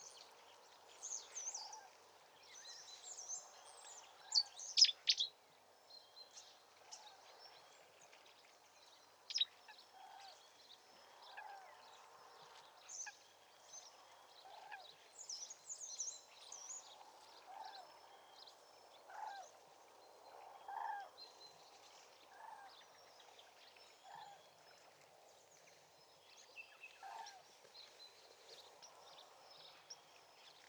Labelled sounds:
Cetti's Warbler (Cettia cetti)